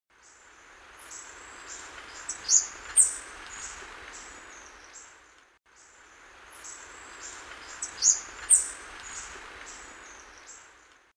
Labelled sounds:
Orange-crested Flycatcher (Myiophobus phoenicomitra)
- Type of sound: call, song
- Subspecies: litae
- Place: Esmeraldas: El Cristal Alto, Río Pachamama valley, Ecuador
- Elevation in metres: 1250